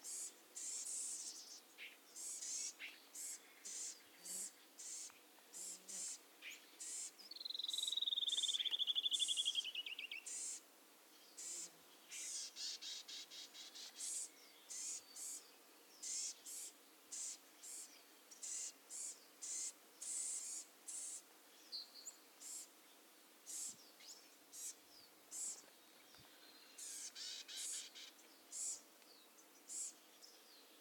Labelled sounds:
Black-tailed Gnatcatcher (Polioptila melanura)